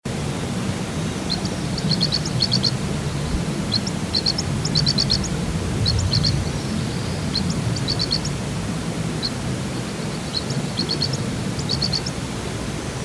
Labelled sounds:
Scale-throated Earthcreeper (Upucerthia dumetaria)
- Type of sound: dawnsong
- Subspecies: hypoleuca
- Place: La Rioja: near Tres Piedras, Serranías del Famatina, Argentina
- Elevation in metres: 3140
- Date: 2019-11-03 06:07
- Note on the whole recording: According to Ignacio Areta the dawnsong is only given for a short period every year